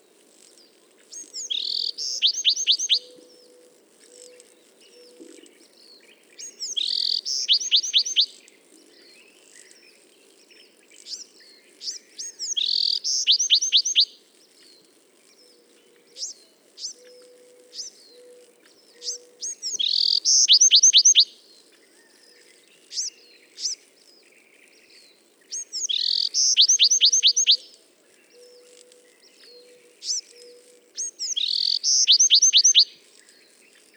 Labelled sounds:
Bewick's Wren (Thryomanes bewickii)